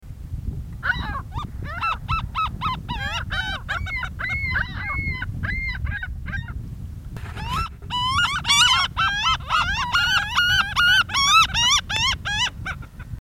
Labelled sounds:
Franklin's Gull (Leucophaeus pipixcan)
- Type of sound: call
- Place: Peridot, Pinal County, Arizona, United States
- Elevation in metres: 750
- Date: 2018-04-14 10:30